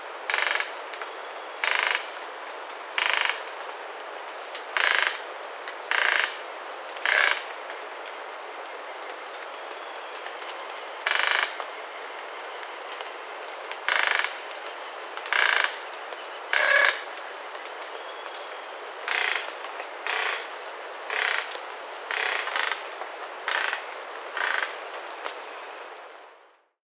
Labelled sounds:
Black-billed Mountain Toucan (Andigena nigrirostris)
- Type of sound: call
- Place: Guacamayos Ridge, Napo, Ecuador
- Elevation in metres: 2200
- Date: 2017-09-17 08:00